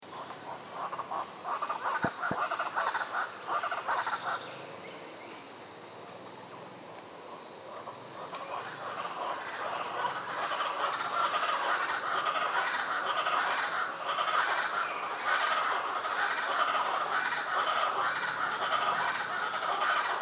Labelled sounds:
Speckled Chachalaca (Ortalis guttata)
- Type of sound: call, song
- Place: La Palestina, Villagarzón, Putumayo, Colombia
- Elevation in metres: 340
- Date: 2017-11-14 08:15